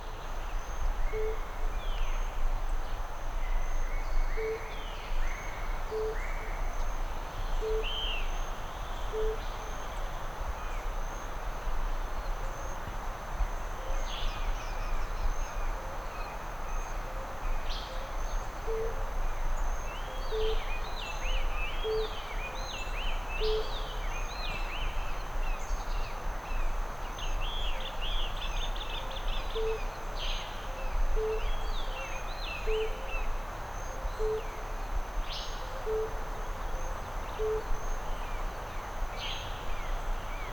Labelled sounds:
Blue Ground Dove (Claravis pretiosa)
- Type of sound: song
- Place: Cayo; Mountain Pine Ridge Forest Reserve, San Miguel Line, Belize
- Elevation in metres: 410
- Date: 2016-05-12 07:00
- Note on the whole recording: Another individual counter-calling in the distance. Field Number: BZ2016 JRS 074